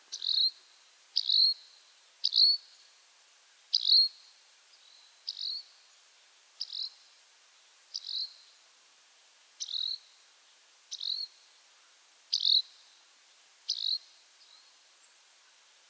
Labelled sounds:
Rock Wren (Salpinctes obsoletus)
- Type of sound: call
- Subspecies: obsoletus
- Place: Leslie Canyon National Wildlife Refuge, Cochise County, Arizona, United States
- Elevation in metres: 1400
- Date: 2022-10-10 08:04